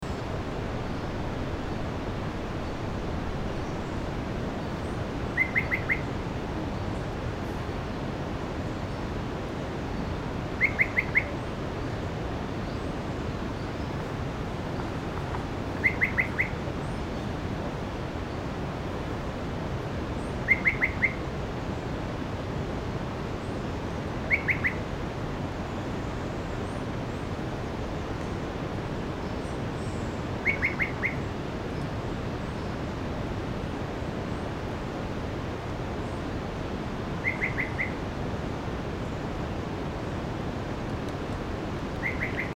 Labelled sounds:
Whiskered Wren (Pheugopedius mystacalis)
- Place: Villamaría, Caldas, Colombia
- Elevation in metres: 1900
- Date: 2022-11-22 09:00